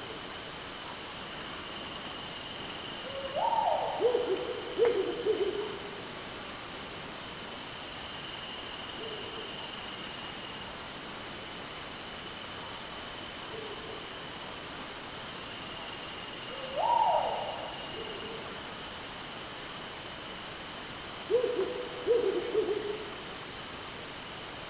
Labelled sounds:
African Wood Owl (Strix woodfordii)
- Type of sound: call